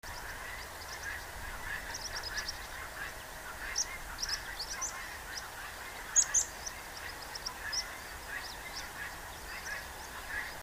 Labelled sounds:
Meadow Pipit (Anthus pratensis)
- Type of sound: flight call
- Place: espartinas, sevilla, andalucía, Spain
- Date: 2017-01-13